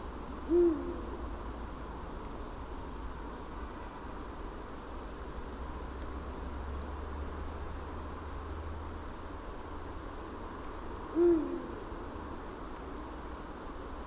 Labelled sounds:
Eurasian Eagle-Owl (Bubo bubo)
- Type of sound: song